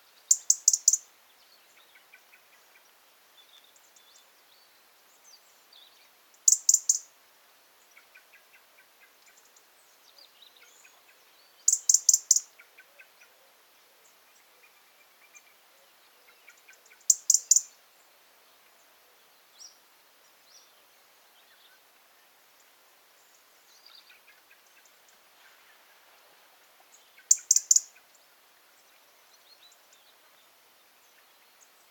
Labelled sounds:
European Robin (Erithacus rubecula)
- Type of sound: call